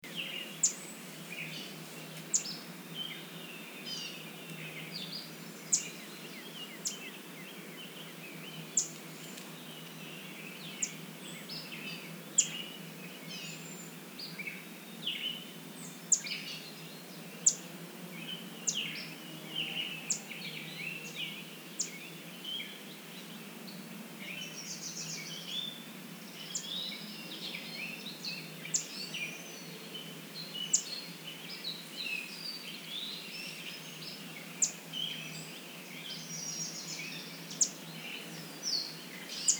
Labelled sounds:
American Redstart (Setophaga ruticilla)
- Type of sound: call
- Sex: male
- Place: Elsen's Hill, DuPage County, Illinois, United States
- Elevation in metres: 240
- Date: 2017-05-22 05:57
- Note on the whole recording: First-year male